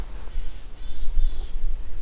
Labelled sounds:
Willow Tit (Poecile montanus)
- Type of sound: call
- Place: Gmina Dąbrówka (near Kuligów), Wołomin County, Masovian Voivodeship, Poland
- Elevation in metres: 80
- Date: 2022-03-20 10:00